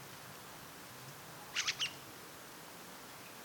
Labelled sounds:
Ring Ouzel (Turdus torquatus)
- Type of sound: nocturnal flight call
- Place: Arrondissement de Chinon (near Savigné-sur-Lathan), Indre-et-Loire, Centre-Val de Loire, France
- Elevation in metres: 90
- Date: 2023-11-05 20:02